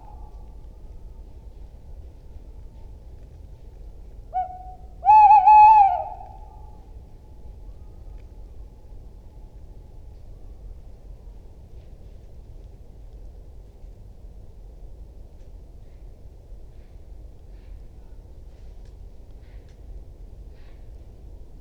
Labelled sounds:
Tawny Owl (Strix aluco)
- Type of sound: song